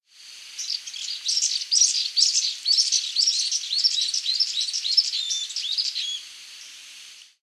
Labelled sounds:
Drab Water Tyrant (Ochthornis littoralis)